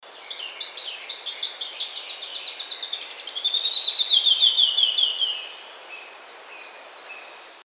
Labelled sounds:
Eurasian Blackcap (Sylvia atricapilla)
- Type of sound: song
- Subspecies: atricapilla
- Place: Benkenteich, near Torgau, Sachsen, Germany
- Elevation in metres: 100
- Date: 2007-06-24 11:30
- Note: abberant song of a probably deaf bird – same individual in XC344640, XC344639, XC344638, XC344637